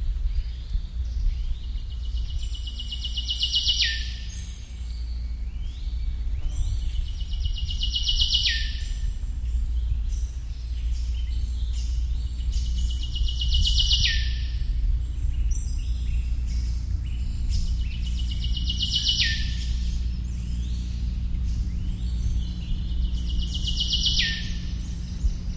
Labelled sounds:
Black-headed Whistler (Pachycephala monacha)
- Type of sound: song